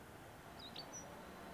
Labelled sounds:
Dunnock (Prunella modularis)
- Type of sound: call
- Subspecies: modularis
- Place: IJsselstein, IJsselstein, Utrecht, Netherlands
- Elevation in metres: 0
- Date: 2020-05-19 08:30